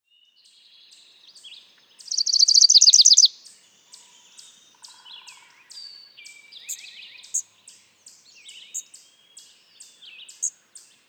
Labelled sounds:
Cerulean Warbler (Setophaga cerulea)
- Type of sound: aberrant, flight call, song
- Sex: male
- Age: adult
- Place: Finnie Rd, Fox Township, Kendall County, Illinois, United States
- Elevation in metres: 190
- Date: 2021-05-21 05:44
- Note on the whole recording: Two cuts from the same male, singing what is apparently an Orange-crowned Warbler song after first light. In the first cut, he is singing and calling directly overhead in a black walnut, approximately 30ft/9m above ground. In the second cut, he was singing approximately 60ft/18m above ground in a different black walnut. In fact, each time I observed this individual, he was singing in a black walnut. Before dawn, this same individual could be heard singing the typical Cerulean song. At dawn, this bird switched to singing this aberrant song exclusively. If I had not seen him well singing directly overhead, I would never have guessed that the sounds came from a Cerulean. Also note the buzzy flight calls in the first cut, which are typical of Cerulean Warblers and unlike anything given by Orange-crowned Warblers (or other species that have similarly-structured songs like Nashville Warbler or Wilson's Warbler). The volume of each individual song changes with the bird's position and direction as it forages in the canopy